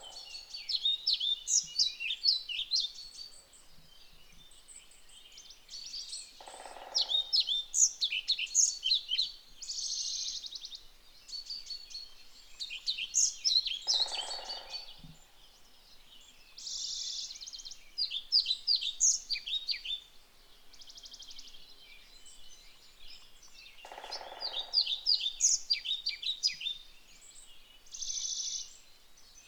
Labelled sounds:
European Pied Flycatcher (Ficedula hypoleuca)
- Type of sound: song